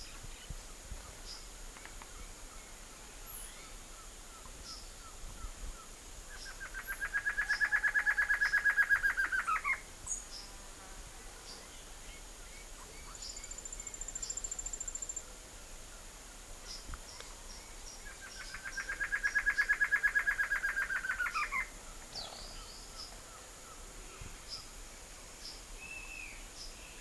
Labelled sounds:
Amazonian Antshrike (Thamnophilus amazonicus)
- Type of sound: song